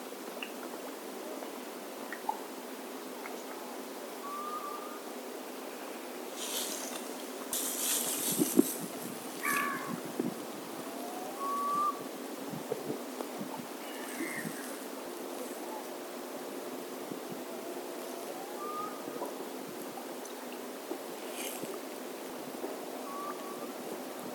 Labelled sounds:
Common Loon (Gavia immer)
- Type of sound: call, winter calls
- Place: Ranco (near Ispra), Provincia di Varese, Lombardia, Italy
- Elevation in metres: 200
- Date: 2021-01-15 09:30
- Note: Not seen at the moment of this recording, but observed a few minutes before in the same place. Distance: about 1 km or more